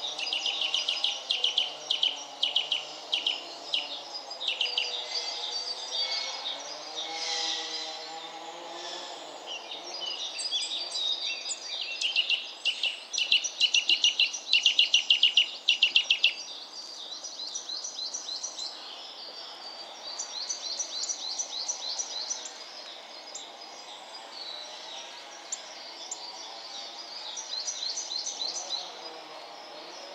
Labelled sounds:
Eurasian Nuthatch (Sitta europaea)